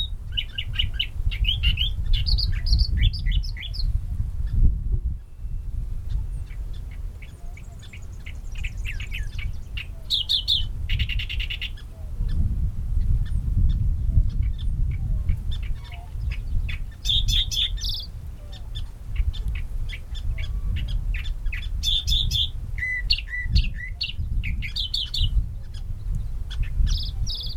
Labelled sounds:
Australian Reed Warbler (Acrocephalus australis)
- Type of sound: song